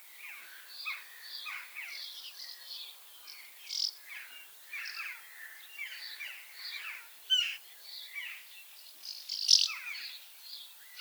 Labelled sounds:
Western Jackdaw (Coloeus monedula)